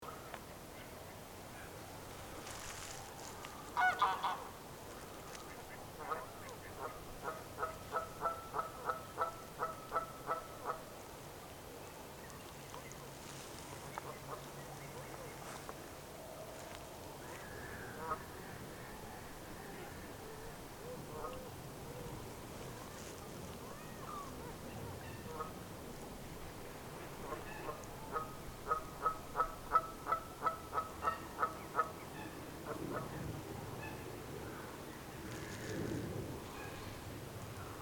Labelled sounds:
Canada Goose (Branta canadensis)
- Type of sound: call
- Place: Gmina Zator (near Podolsze), oświęcimski, małopolskie, Poland
- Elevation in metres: 220
- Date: 2015-03-22 14:00